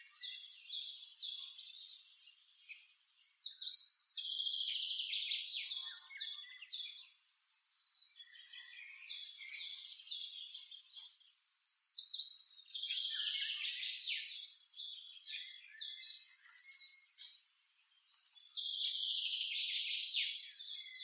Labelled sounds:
Eurasian Treecreeper (Certhia familiaris)
- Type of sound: song
- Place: Klokočevik, Općina Garčin, Brodsko-posavska županija, Croatia
- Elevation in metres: 200
- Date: 2021-04-30 09:00